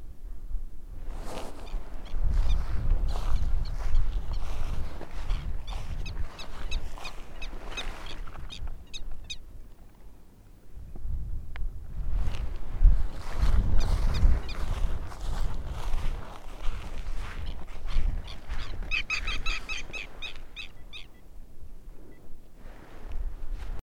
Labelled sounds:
Andean Lapwing (Vanellus resplendens)
- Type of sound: call